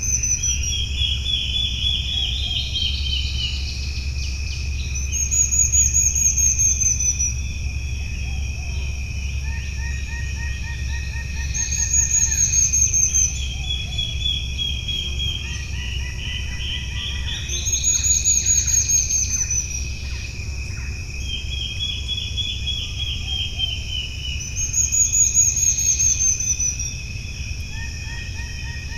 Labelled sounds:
Rio Madeira Stipplethroat (Epinecrophylla amazonica)
- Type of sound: song